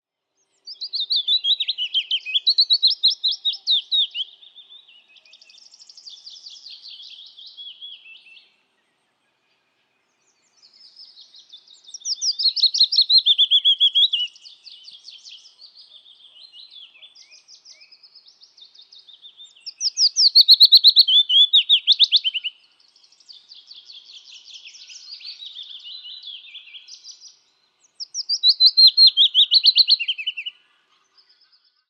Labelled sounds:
Willow Warbler (Phylloscopus trochilus)
- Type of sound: song
- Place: Bådahällan, Umeå Municipality, Västerbotten County, Sweden
- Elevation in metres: 0
- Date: 2023-05-14 07:00